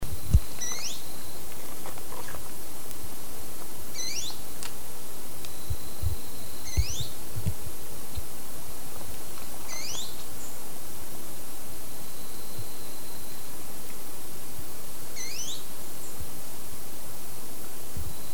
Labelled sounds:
Jet Manakin (Chloropipo unicolor)
- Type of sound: call
- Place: Megantoni Camp 3, Peru
- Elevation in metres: 2200
- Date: 2004-05-11 11:45
- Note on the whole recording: Natural vocalizations from a female-plumaged bird (young male, thought I saw some black patches). Perched about 3-5m up in midstory near treefall gap. Aftrer playback, the bird approached flicking wings, exposing white axillar region